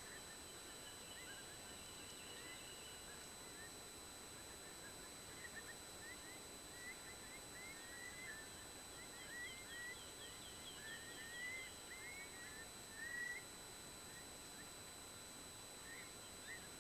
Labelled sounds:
Eurasian Curlew (Numenius arquata)